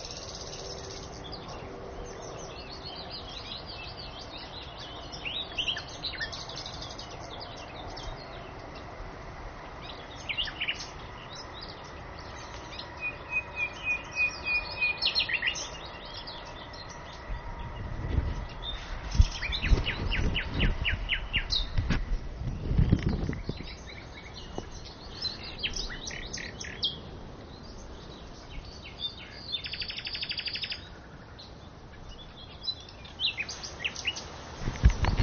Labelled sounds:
Common Nightingale (Luscinia megarhynchos)
- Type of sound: song